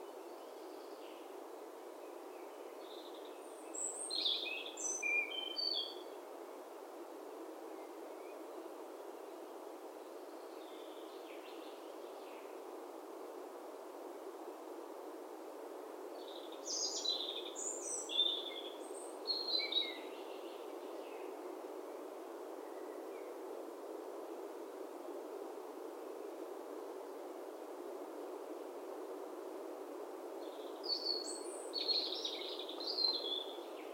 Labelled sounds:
European Robin (Erithacus rubecula)
- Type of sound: song